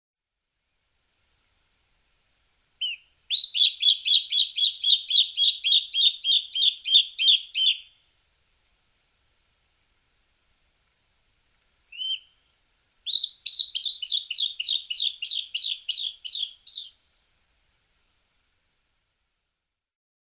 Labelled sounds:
White-collared Swift (Streptoprocne zonaris)
- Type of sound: Song
- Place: Serrania de Acambuco (Cluster San Pedrito), Tartagal, Salta, Argentina
- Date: 2005-03-28
- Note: A flock